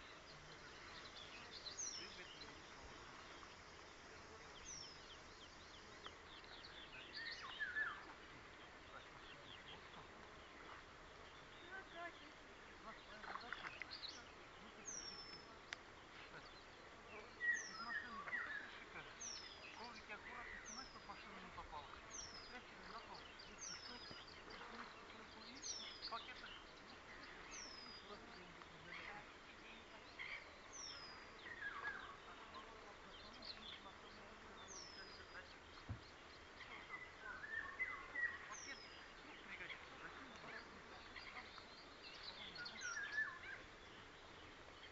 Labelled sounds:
Eurasian Penduline Tit (Remiz pendulinus)